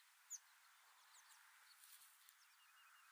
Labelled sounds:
Buff-bellied Pipit (Anthus rubescens)
- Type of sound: flight call
- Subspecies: rubescens
- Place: Felton, Kent County, Delaware, United States
- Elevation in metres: 10
- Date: 2016-03-30 17:00
- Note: Part of other Pipit recording. Single bird quite close to me loud and clear